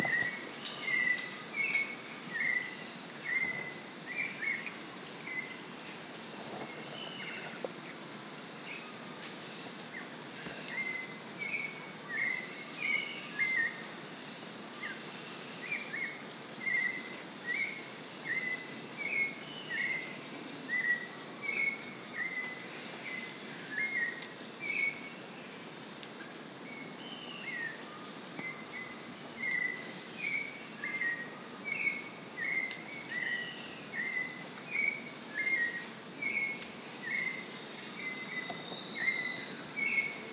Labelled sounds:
Hauxwell's Thrush (Turdus hauxwelli)
- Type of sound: song
- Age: adult
- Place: Area Protegida y Reserva Natural Aquicuana, Bolivia
- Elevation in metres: 140
- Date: 2021-08-30 15:35